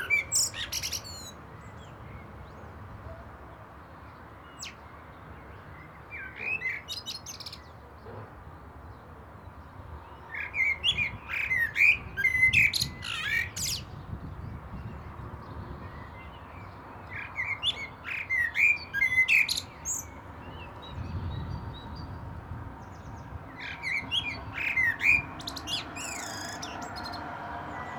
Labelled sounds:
Common Blackbird (Turdus merula)